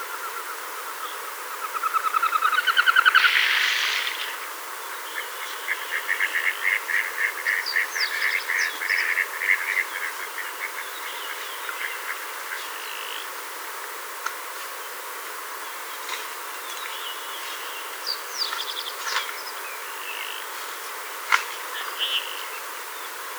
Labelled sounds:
Common Goldeneye (Bucephala clangula)
- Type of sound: song